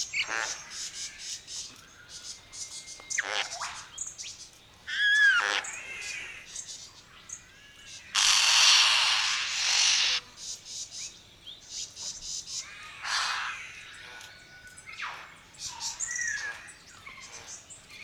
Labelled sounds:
Satin Bowerbird (Ptilonorhynchus violaceus)
- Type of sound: call